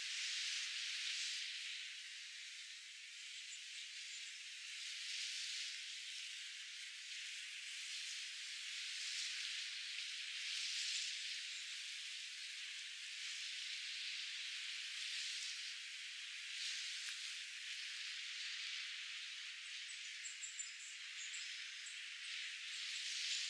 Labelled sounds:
Savannah Sparrow (Passerculus sandwichensis)